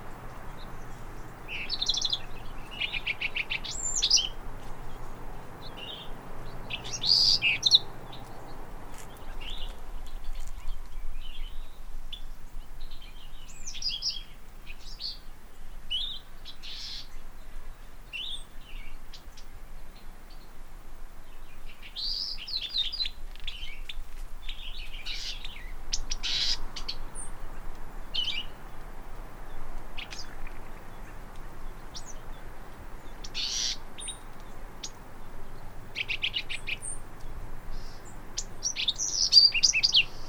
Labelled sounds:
Bewick's Wren (Thryomanes bewickii)